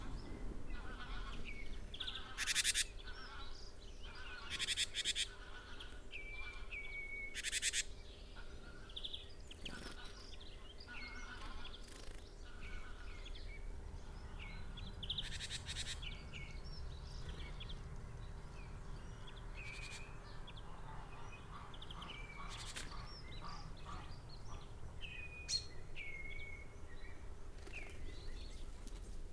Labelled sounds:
Great Tit (Parus major)
- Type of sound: call
- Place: Dervaig, Argyll and Bute, Scotland, United Kingdom
- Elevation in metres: 10
- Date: 2015-04-13 06:48